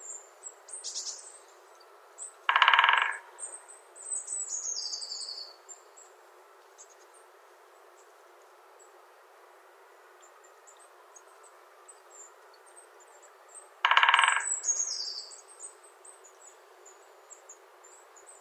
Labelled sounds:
Great Spotted Woodpecker (Dendrocopos major)
- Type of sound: drumming